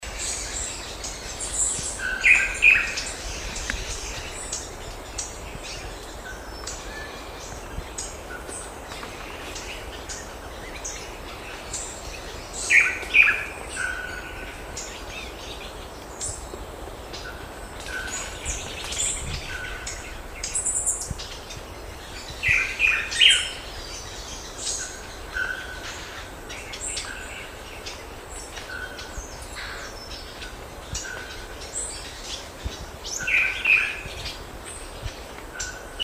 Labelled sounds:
Yellow-backed Tanager (Hemithraupis flavicollis)
- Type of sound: call
- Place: Reserva Ecológica de Guapiaçu, RJ, Brazil
- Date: 2007-08-18 08:10